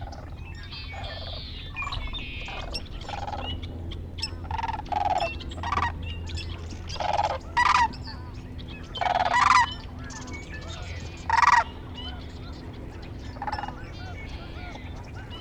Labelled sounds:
Sandhill Crane (Antigone canadensis)
- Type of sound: flight call